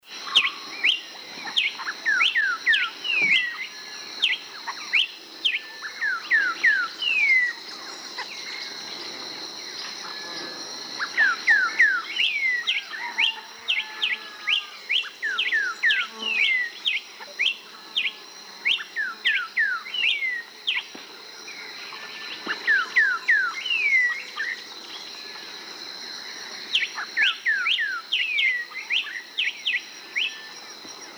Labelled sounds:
Masked Crimson Tanager (Ramphocelus nigrogularis)
- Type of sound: song
- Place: Reserva Extrativista Alto Juruá. Lago Acuriá, Brazil
- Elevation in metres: 220
- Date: 1999-09-24 05:40
- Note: Open pasture and forest edge behind settlement